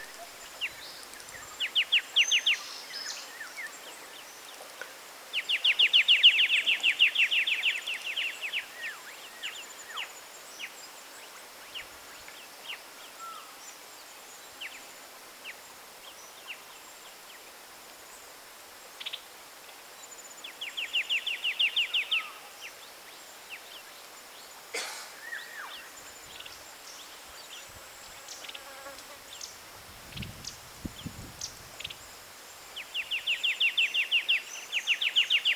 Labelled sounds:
White-shouldered Triller (Lalage sueurii)
- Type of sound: call, song
- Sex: female
- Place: Assalaino, Lautem, East Timor
- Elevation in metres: 480
- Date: 2013-04-14 17:30